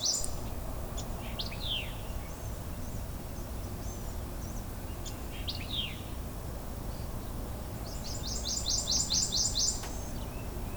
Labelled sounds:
Prothonotary Warbler (Protonotaria citrea)
- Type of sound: song
- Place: Kingston, Roane County, Tennessee, United States
- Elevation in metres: 220
- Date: 2016-05-12 12:30